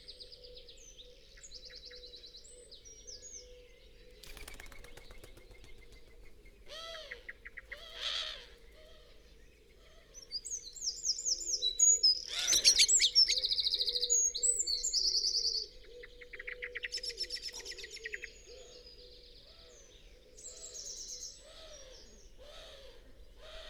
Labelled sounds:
Eurasian Collared Dove (Streptopelia decaocto)
- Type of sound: song